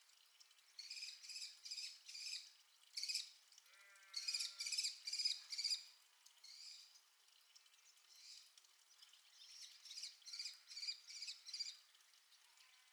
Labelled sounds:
Common Kestrel (Falco tinnunculus)
- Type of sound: begging call, call
- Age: juvenile
- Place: Underhill Farm, Peak National Park, Staffordshire, England, United Kingdom
- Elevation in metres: 340
- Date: 2017-07-17 10:30